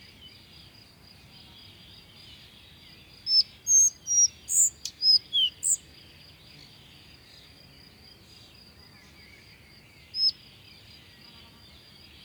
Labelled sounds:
Collared Flycatcher (Ficedula albicollis)